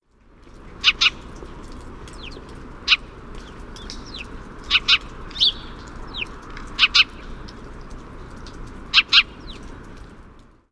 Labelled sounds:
House Sparrow (Passer domesticus)
- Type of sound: alarm call
- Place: Tellervonkatu, City Center, Jyväskylä, Central Finland, Finland
- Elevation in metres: 100
- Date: 2010-03-28 07:00